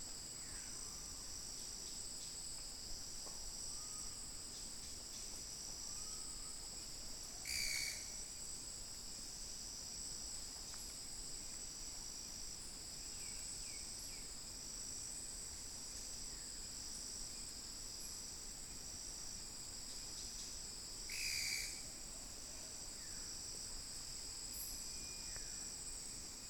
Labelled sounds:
Double-banded Pygmy Tyrant (Lophotriccus vitiosus)
- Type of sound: song